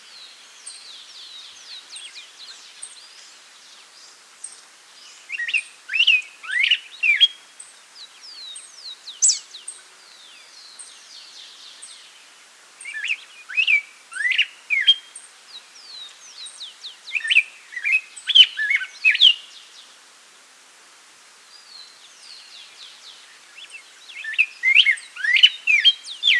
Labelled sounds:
Black-backed Grosbeak (Pheucticus aureoventris)
- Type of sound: song